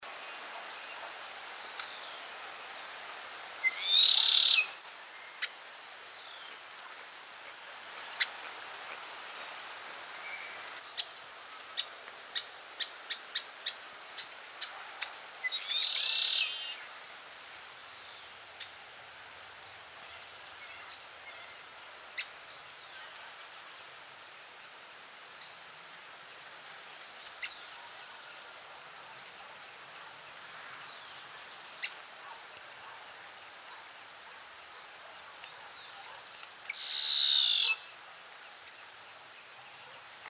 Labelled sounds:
Yellow-hooded Blackbird (Chrysomus icterocephalus)
- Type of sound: call, song
- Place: Humedal de La Conejera (Bogota), Cundinamarca, Colombia
- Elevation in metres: 2600
- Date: 2000-03-04